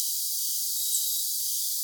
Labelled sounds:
Field Sparrow (Spizella pusilla)
- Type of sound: nocturnal flight call
- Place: Rahway, Union County, New Jersey, United States
- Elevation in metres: 10
- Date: 2021-10-15 00:00